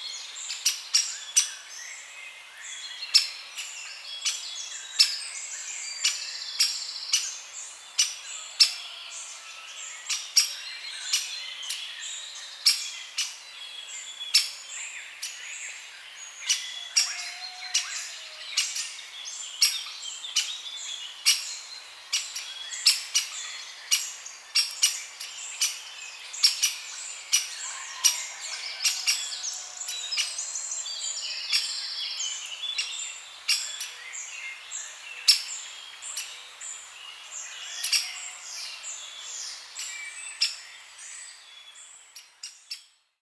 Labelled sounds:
Great Spotted Woodpecker (Dendrocopos major)
- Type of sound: call